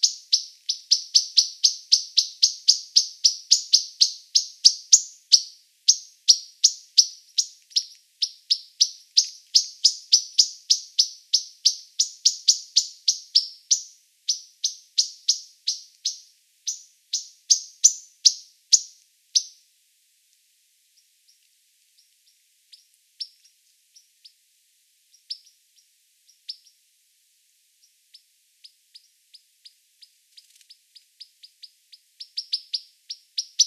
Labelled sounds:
North Island Robin (Petroica longipes)
- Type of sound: call